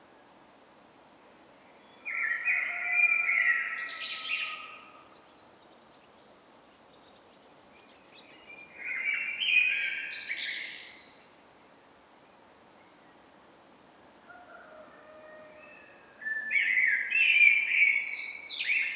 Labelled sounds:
Common Blackbird (Turdus merula)